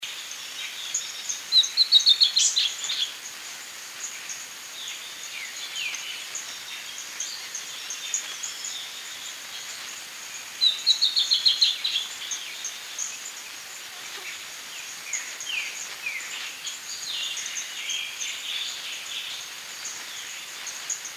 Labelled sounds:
Bertoni's Antbird (Drymophila rubricollis)
- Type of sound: song
- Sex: male
- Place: Serra do Mar State Park. Santa Virgínia, Brazil
- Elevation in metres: 900
- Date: 1998-01-02 10:31
- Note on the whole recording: montane forest - 2 cuts - probably natural and after playback